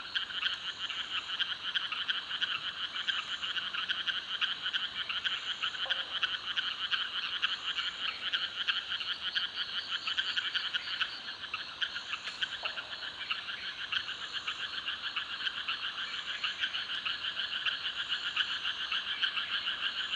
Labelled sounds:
Broad-palmed Frog (Litoria latopalmata)
- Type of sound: advertisement call